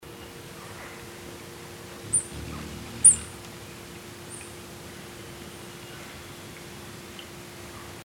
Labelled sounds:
Mountain Velvetbreast (Lafresnaya lafresnayi)
- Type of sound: call
- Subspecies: liriope
- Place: Magdalena: San Lorenzo ridge, Sierra Nevada de Santa Marta, Colombia
- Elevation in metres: 2175
- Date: 2007-02-05 14:30
- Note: Humid forest. Krabbe (2008) cut 1. Tape reference: B 622